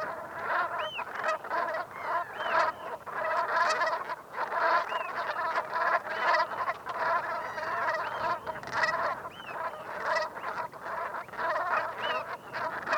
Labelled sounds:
Brant Goose (Branta bernicla)
- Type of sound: call